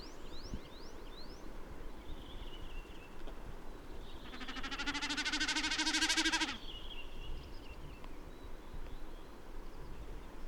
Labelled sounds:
Common Snipe (Gallinago gallinago)